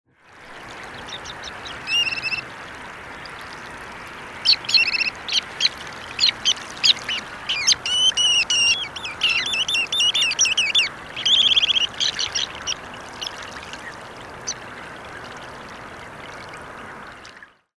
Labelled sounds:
Western Sandpiper (Calidris mauri)
- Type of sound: call, flight call
- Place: Poe Road, Salton Sea, Imperial County, California, United States
- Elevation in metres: -70
- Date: 2015-04-28 11:10
- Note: interaction between three birds, much of it in flight including the beginning and end of recording